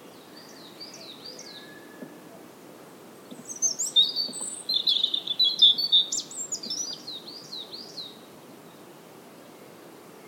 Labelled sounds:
European Robin (Erithacus rubecula)
- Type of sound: song